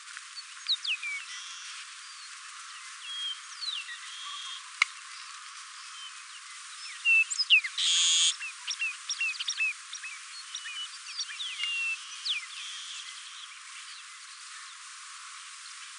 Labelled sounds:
Peruvian Meadowlark (Leistes bellicosus)
- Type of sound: song